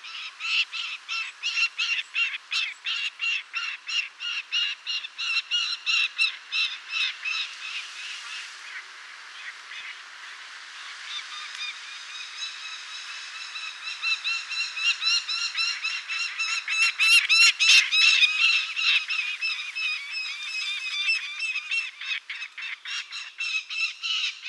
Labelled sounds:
Lanner Falcon (Falco biarmicus)
- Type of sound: call